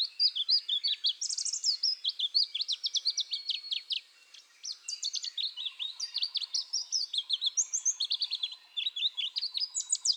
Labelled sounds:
Pallas's Leaf Warbler (Phylloscopus proregulus)
- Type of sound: subsong